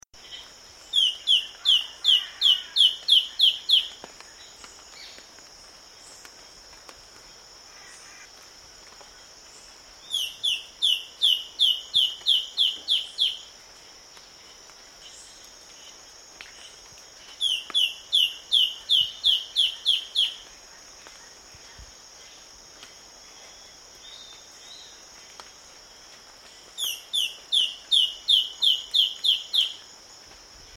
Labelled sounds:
Bare-crowned Antbird (Gymnocichla nudiceps)
- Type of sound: song
- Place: Cana, Darien Province, Panama
- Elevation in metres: 500
- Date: 2009-06-28 7:00